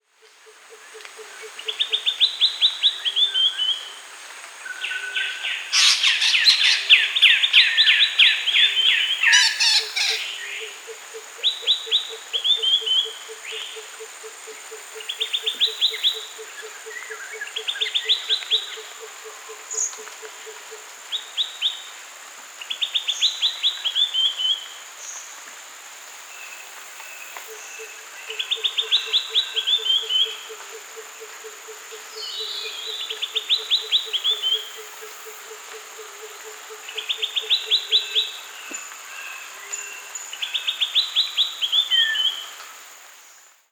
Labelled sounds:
Grey-bellied Bulbul (Ixodia cyaniventris)
- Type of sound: song
- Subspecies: cyaniventris
- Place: Mersing (near Jementah), Johor, Malaysia
- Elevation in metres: 50
- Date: 2018-03-10 08:00